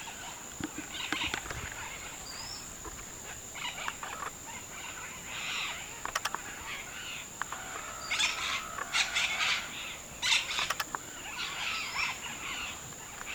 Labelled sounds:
Blue-crowned Parakeet (Thectocercus acuticaudatus)
- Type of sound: song